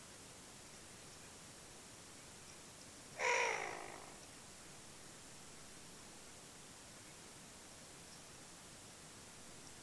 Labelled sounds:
Eurasian Wigeon (Mareca penelope)
- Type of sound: call
- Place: Ballycotton, County Cork, Ireland
- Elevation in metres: 0
- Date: 2022-09-01 02:00